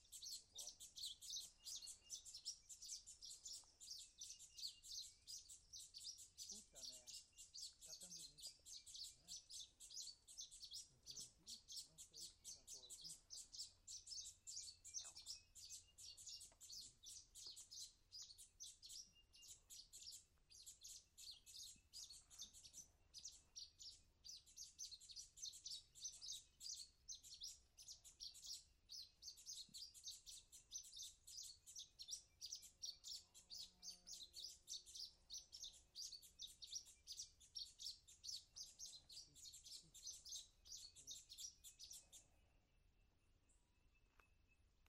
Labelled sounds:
Santa Marta Warbler (Myiothlypis basilica)
- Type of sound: song